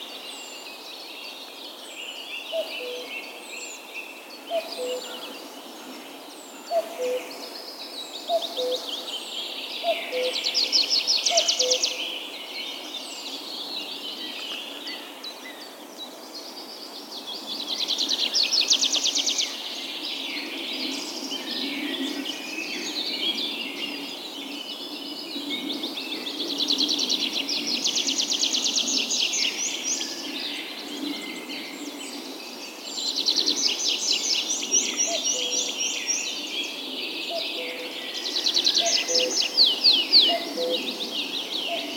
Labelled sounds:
Tree Pipit (Anthus trivialis)
- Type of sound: song